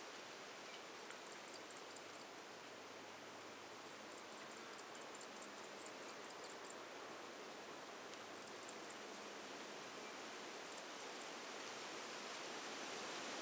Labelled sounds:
Red Fody (Foudia madagascariensis)
- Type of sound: song